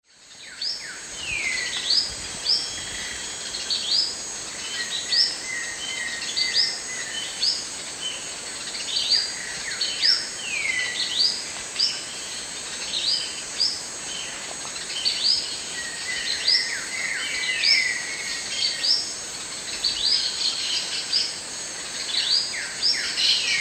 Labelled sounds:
Brown Jacamar (Brachygalba lugubris)
- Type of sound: call, calls
- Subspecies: caquetae
- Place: Pastaza: Kapawi area, left bank Río Pastaza, Ecuador
- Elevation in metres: 250